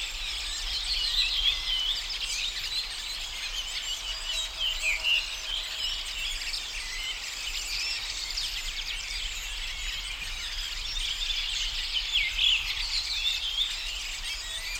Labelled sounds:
Redwing (Turdus iliacus)